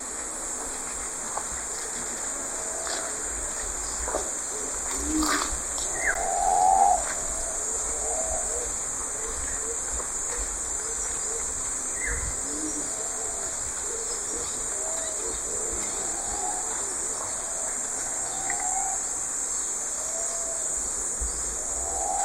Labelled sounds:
Flores Sea Cuckoo-Dove (Macropygia macassariensis)
- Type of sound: call